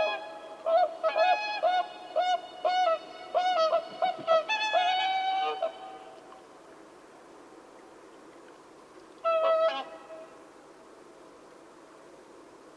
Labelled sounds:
Whooper Swan (Cygnus cygnus)